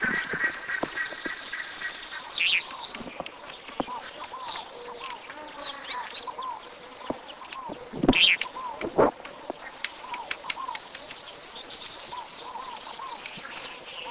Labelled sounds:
Pied Water Tyrant (Fluvicola pica)
- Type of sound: song
- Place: Llanos - Hato El Cedral, Venezuela
- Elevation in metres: 50